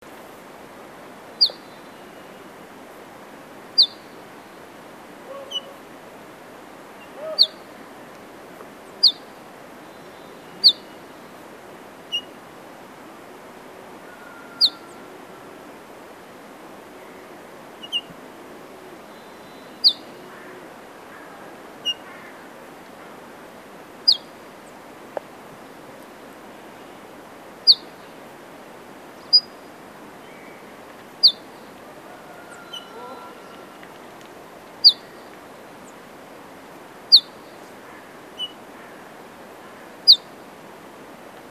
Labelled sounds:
Ortolan Bunting (Emberiza hortulana)
- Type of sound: call
- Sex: male
- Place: Tmogvi, Georgia
- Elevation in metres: 1300
- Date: 2013-05-12 08:00
- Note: two males very close on the ground